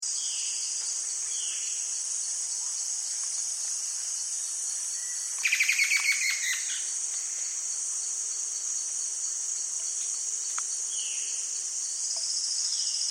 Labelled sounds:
Plain-brown Woodcreeper (Dendrocincla fuliginosa)
- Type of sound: song
- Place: Providencia Trail, Parque Nacional Yasuni, Orellana, Ecuador
- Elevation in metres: 250
- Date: 2012-02-09 14:25
- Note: Natural song from an unseen individual around an Eciton army ant swarm in second growth forest understory, probably about 3m up. Very beginning is cut off. I've added a little 'dead air' to the start